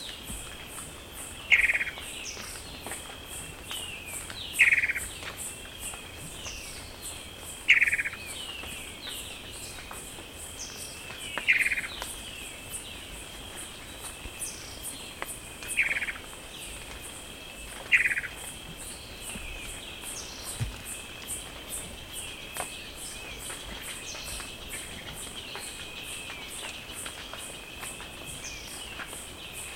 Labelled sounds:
Bicolored Antvireo (Dysithamnus occidentalis)
- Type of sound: song